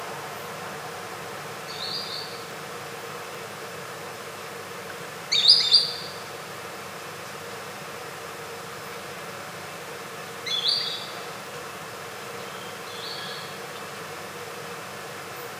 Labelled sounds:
Green Sandpiper (Tringa ochropus)
- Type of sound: nocturnal flight call
- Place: Montpellier, Hérault, Occitanie, France
- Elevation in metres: 40
- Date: 2022-08-05 04:35